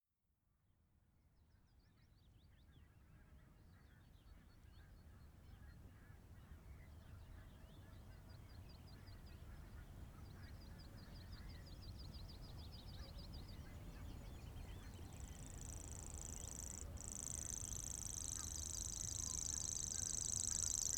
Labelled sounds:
Common Grasshopper Warbler (Locustella naevia)
- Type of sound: song
- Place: Elst, Overbetuwe, Gelderland, Netherlands
- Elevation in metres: 10
- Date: 2022-04-17 07:12